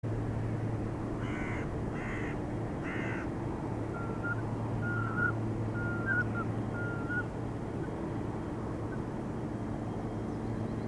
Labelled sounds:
Common Scoter (Melanitta nigra)
- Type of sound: flight call
- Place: Noyabrsk, Gorod Noyabr'sk, Yamalo-Nenets Autonomous Okrug, Russian Federation
- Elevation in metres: 90
- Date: 2018-06-04 06:30